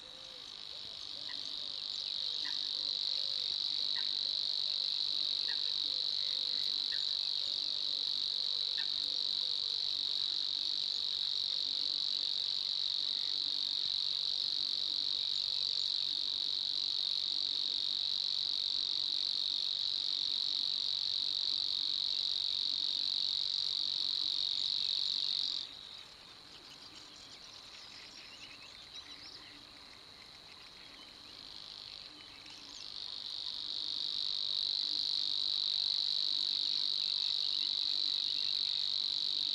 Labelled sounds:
Savi's Warbler (Locustella luscinioides)
- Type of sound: song